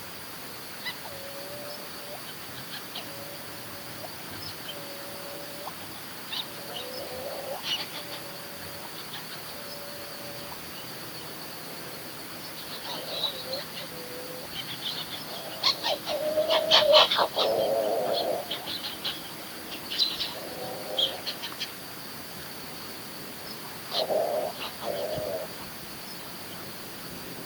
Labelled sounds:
Galapagos Petrel (Pterodroma phaeopygia)